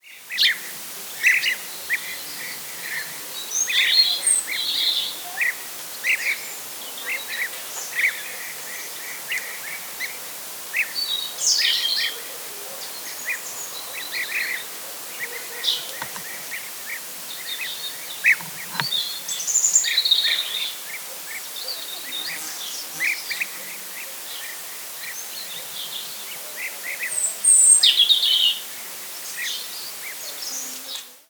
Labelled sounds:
European Bee-eater (Merops apiaster)
- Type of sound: flight call
- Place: Penmarch, Finistère, Bretagne, France
- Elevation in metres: 10
- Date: 2017-08-14 19:00
- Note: Flock of bee-eaters flying above rural area in coastal Brittany. Recording enhanced with high pass filter, normalised and with noise-reduction. Recording made on Sennheiser MKE600 and Roland R-09HR